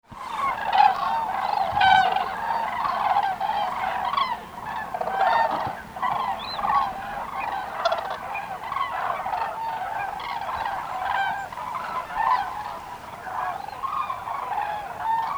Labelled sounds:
Common Crane (Grus grus)
- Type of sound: flight call
- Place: Camargue, France
- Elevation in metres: 240
- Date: 2019-02-17 18:30